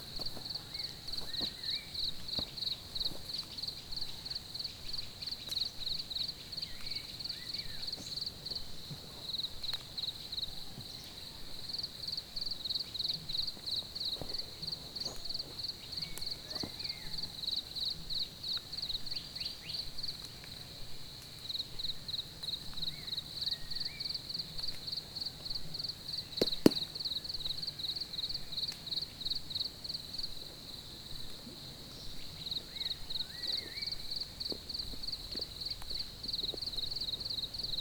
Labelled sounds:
Abbott's Babbler (Malacocincla abbotti)
- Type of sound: song
- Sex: male
- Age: adult
- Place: Protection forest, first point count on forest edge, Laos university demostration forest, Vientiane Prefecture, Laos
- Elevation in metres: 240
- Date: 2018-11-05 07:30
- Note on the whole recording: The fourth cut of the male as XC560432